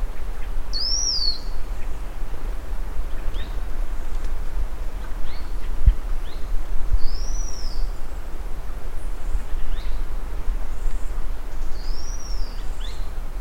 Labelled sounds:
Slaty-backed Chat-Tyrant (Ochthoeca cinnamomeiventris)
- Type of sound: call?